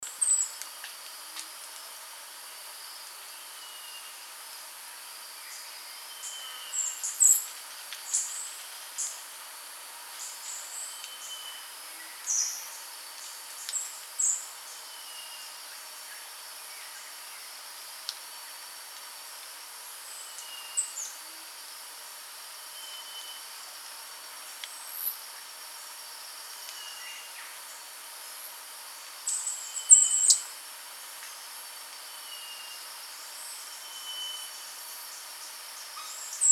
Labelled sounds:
Red-breasted Pygmy Parrot (Micropsitta bruijnii)
- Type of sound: call
- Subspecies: rosea
- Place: Chupukama Ridge Guadalcanal 1320m, Solomon Islands
- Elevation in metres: 1300
- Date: 2015-09-15 08:37